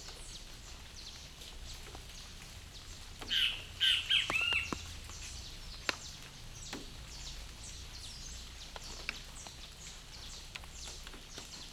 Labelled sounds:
Great Kiskadee (Pitangus sulphuratus)
- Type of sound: song